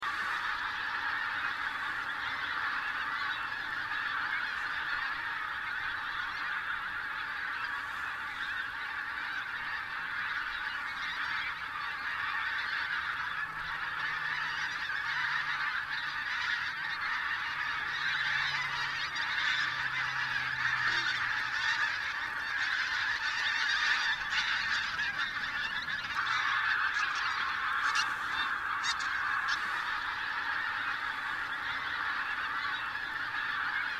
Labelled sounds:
Pink-footed Goose (Anser brachyrhynchus)
- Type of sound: flight call
- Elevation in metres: 0
- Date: 2009-12-31 13:00
- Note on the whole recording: Calls of large winter skein